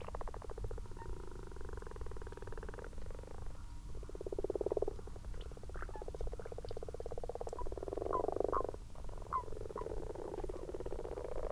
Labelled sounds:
Common Frog (Rana temporaria)
- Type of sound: advertisement call